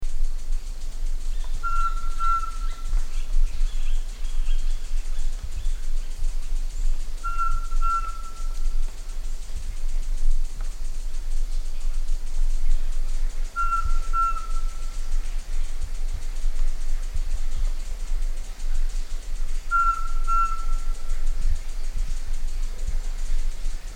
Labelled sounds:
East Brazilian Pygmy Owl (Glaucidium minutissimum)
- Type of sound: song
- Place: Reserva Biológica do Tinguá, Nova Iguaçu, RJ, Brazil
- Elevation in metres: 175
- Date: 2020-08-01 09:00